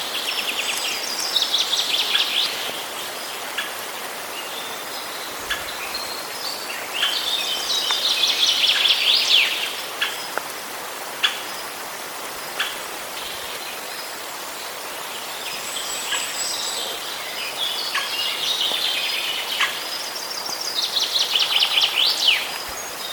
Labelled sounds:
White-backed Woodpecker (Dendrocopos leucotos)
- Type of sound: call
- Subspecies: leucotos
- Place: Bieszczady Mountains, Poland
- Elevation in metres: 500
- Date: 2010-05-23